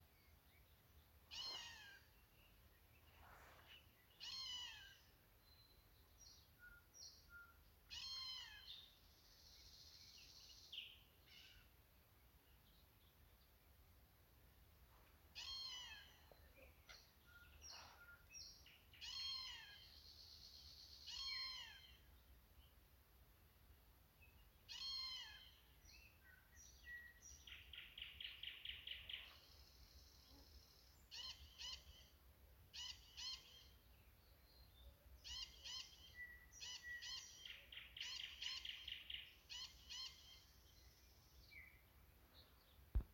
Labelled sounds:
Corn Crake (Crex crex)
- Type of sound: song
- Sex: female
- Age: adult
- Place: Kajaani (near Torvela), Kajaani sub-region, Kainuu, Finland
- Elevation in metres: 130
- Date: 2021-06-21 01:30
- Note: The bird shouted actively in the field. This is probably female bird song